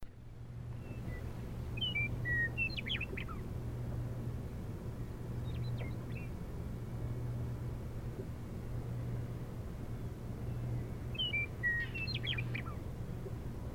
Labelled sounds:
Western Meadowlark (Sturnella neglecta)
- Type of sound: flight song, song
- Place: Kevin Rim, Toole County, Montana, United States
- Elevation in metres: 1200
- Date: 2015-04-21 06:12